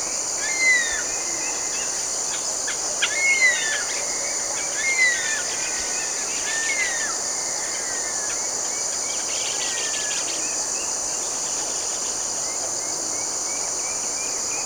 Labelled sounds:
Philippine Eagle (Pithecophaga jefferyi)
- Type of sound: call